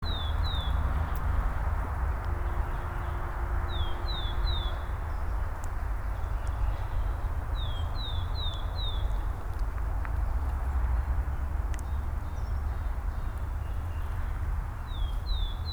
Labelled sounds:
Willow Tit (Poecile montanus)
- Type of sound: song
- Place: Noyabrsk, Gorod Noyabr'sk, Yamalo-Nenetskiy, Russian Federation
- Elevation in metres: 120
- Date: 2018-05-28 08:00